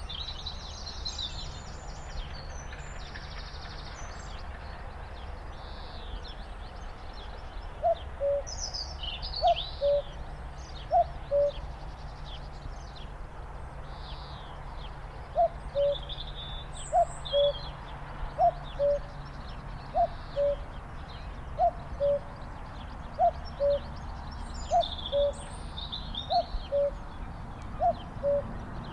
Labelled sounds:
Common Cuckoo (Cuculus canorus)
- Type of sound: song